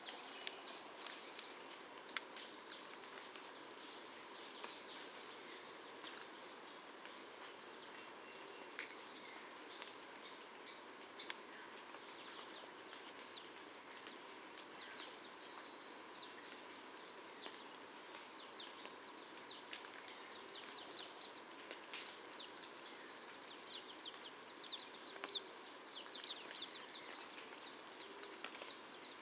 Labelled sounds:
Yellow-billed Lorikeet (Neopsittacus musschenbroekii)
- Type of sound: call